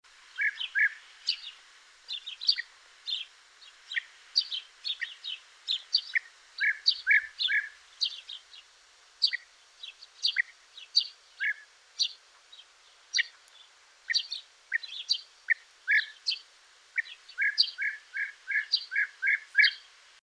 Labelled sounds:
European Bee-eater (Merops apiaster)
- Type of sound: flight call
- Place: Gmina Rząśnik (near Wincentowo), Wyszków County, Masovian Voivodeship, Poland
- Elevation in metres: 90
- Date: 2014-07-20 15:00
- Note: Before feeding the young - circling and on the end fling in to the burrow